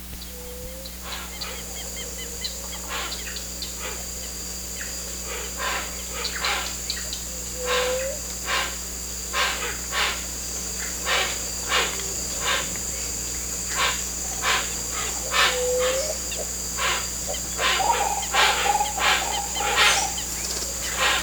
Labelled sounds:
Hoatzin (Opisthocomus hoazin)
- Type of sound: call, song
- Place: Finca La Bretaña, Vereda Guaracuara, San Luis de Palenque, Casanare, Colombia
- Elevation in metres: 190
- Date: 2012-07-06 09:00